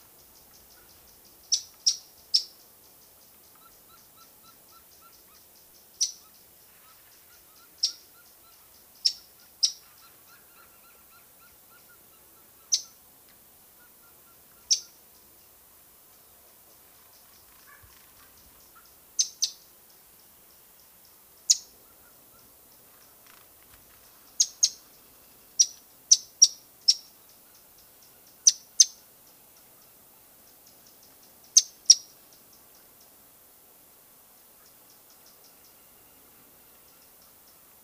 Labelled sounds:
Verdin (Auriparus flaviceps)
- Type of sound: call